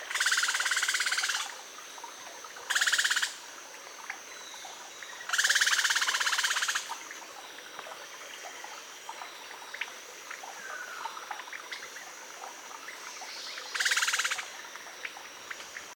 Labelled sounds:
East Amazonian Fire-eye (Pyriglena leuconota)
- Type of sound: call